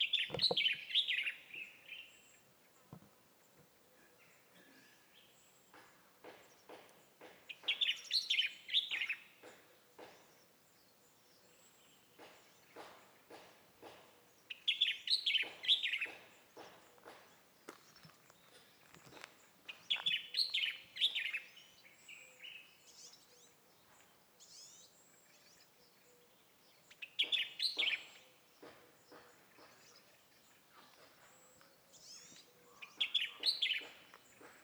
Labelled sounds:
Common Bulbul (Pycnonotus barbatus)
- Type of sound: song
- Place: Moulay Bousselham, Kenitra, Rabat-Salé-Kénitra, Morocco
- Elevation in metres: 10
- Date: 2022-06-06 09:00